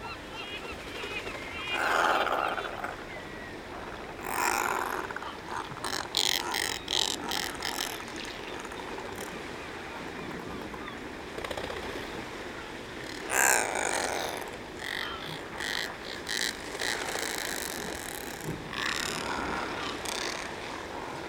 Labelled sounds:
Razorbill (Alca torda)
- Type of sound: call